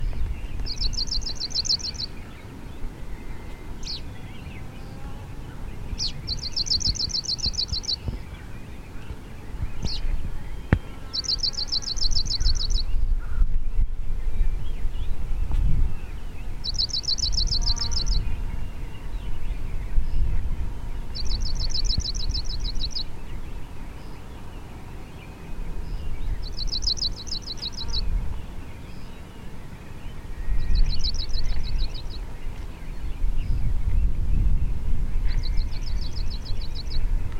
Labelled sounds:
Richard's Pipit (Anthus richardi)
- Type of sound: call, song
- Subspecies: sinensis
- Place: Tai Mo Shan, Hong Kong, China
- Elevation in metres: 750
- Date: 2017-05-02 11:00
- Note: Song flight